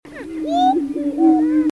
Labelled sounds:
Greater Prairie Chicken (Tympanuchus cupido)
- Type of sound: call
- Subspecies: pinnatus
- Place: Lek near Wray, Colorado, United States
- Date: 2001-04-08
- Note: Cut of specific call from longer sequence